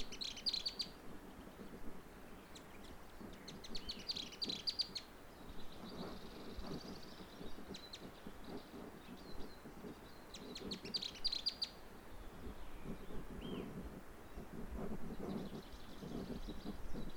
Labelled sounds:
Buff-winged Cinclodes (Cinclodes fuscus)